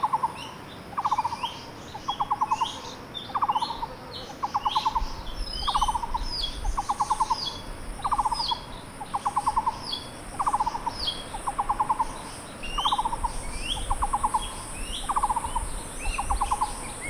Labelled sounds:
Bronzed Drongo (Dicrurus aeneus)
- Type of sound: call